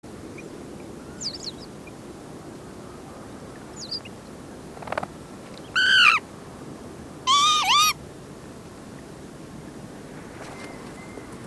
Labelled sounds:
Northern Lapwing (Vanellus vanellus)
- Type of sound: call
- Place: Novocheboksarsk, gorod Novocheboksarsk, Chuvashia, Russian Federation
- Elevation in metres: 80
- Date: 2014-08-10 08:30